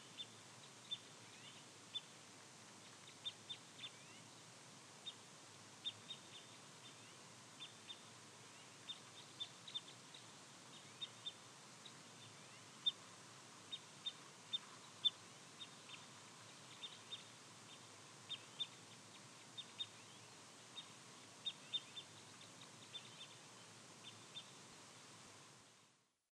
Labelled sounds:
Parrot Crossbill (Loxia pytyopsittacus)